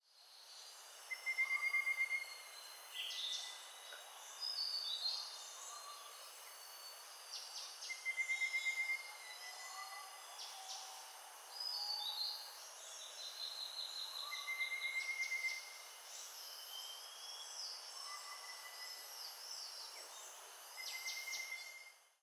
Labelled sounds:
Rufous-fronted Babbler (Cyanoderma rufifrons)
- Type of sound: song
- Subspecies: poliogaster
- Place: Mersing (near Kahang), Johor, Malaysia
- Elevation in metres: 260
- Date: 2022-07-31 07:30